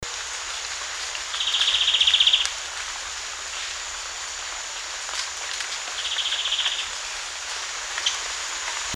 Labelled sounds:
Trilling Gnatwren (Ramphocaenus melanurus)
- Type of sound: song
- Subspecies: albiventris
- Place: Fredberg logging road, Sipaliwini, Suriname
- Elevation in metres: 90
- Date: 2019-07-30 09:23